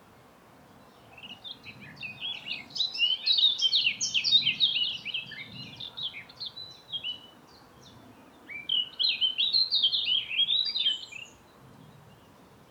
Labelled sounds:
Eurasian Blackcap (Sylvia atricapilla)